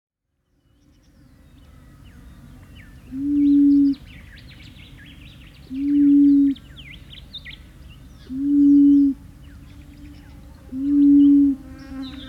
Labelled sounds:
Common Bronzewing (Phaps chalcoptera)
- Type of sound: call
- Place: Nombinnie Nature Reserve, New South Wales, Australia
- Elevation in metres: 160
- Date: 2021-10-08 09:00
- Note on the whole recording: Typical calls with some softer, short calls towards the end of the cut